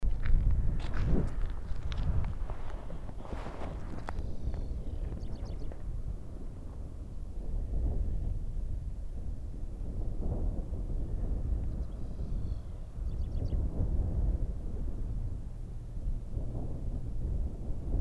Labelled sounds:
Puna Pipit (Anthus brevirostris)
- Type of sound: song
- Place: Ruta 64 y Rio Chico, Jujuy, Argentina
- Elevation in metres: 3500
- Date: 2012-02-13 17:00